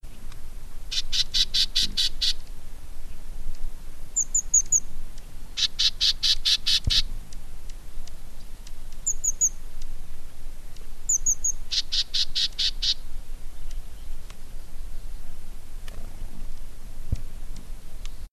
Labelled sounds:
Black-tailed Gnatcatcher (Polioptila melanura)
- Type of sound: call
- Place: Palm Canyon, Borrego Springs, San Diego County, California, United States
- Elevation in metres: 400
- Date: 2014-02-03 08:30